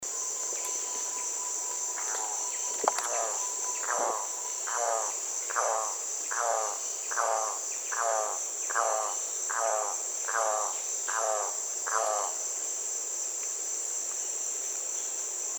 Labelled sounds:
Golden-collared Toucanet (Selenidera reinwardtii)
- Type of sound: song
- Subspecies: reinwardtii
- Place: Allpahuayo-Mishana Reserve, Loreto, Peru
- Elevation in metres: 130
- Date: 2015-12-21 10:30